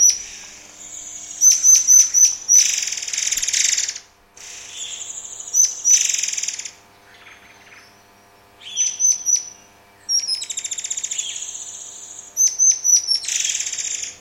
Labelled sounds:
Long-tailed Sibia (Heterophasia picaoides)
- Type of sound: call
- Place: Fraser's Hill, Pahang, Malaysia
- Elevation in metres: 1200
- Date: 2013-09-12 10:30
- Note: A very common species up here